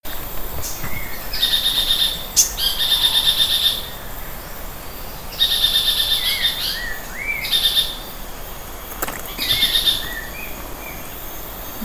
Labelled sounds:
Blyth's Paradise Flycatcher (Terpsiphone affinis)
- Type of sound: call
- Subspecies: affinis
- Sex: male
- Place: Taman Negara National Park, Malaysia
- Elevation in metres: 220
- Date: 2019-05-29 11:30